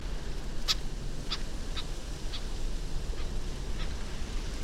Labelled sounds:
Velasquez's Woodpecker (Melanerpes santacruzi)
- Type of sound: flight call
- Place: Minatitlan, refineria de SAnta Alejandrina, Veracruz, Mexico
- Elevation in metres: 40
- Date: 2016-04-06 18:30